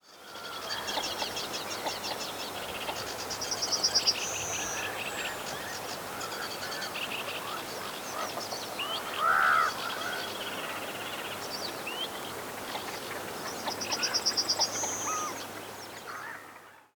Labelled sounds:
Northern Shoveler (Spatula clypeata)
- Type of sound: song
- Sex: male
- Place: Säräisniemi, Vaala, Kainuu, Finland
- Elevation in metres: 130
- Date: 2022-05-24 05:25